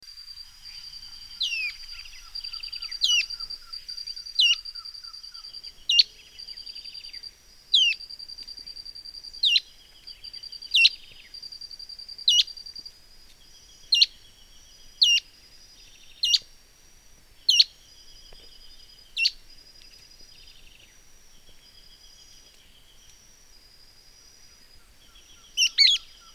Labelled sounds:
Sooty-fronted Spinetail (Synallaxis frontalis)
- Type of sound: call, song
- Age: adult
- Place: Road to Remanso, Lençóis, Chapada Diamantina, BA, Brazil
- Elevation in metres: 480
- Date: 2020-08-25 08:50